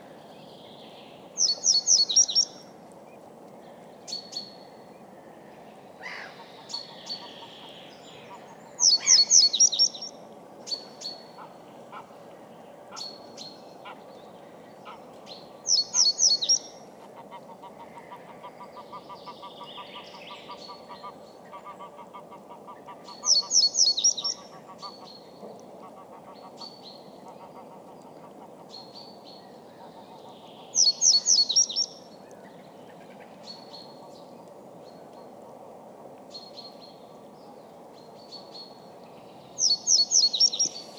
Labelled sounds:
Common Reed Bunting (Emberiza schoeniclus)
- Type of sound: song
- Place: Yttertavle, Umeå, Västerbottens län, Sweden
- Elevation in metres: 10
- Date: 2017-05-04 07:30